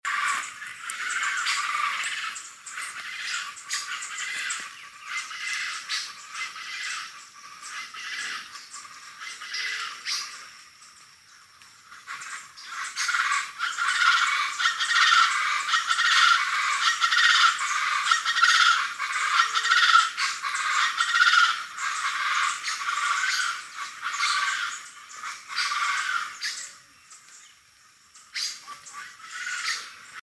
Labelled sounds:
White-bellied Chachalaca (Ortalis leucogastra)
- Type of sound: song
- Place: Bosque de Cinquera, El Salvador
- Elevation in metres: 440
- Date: 2013-11-10 08:00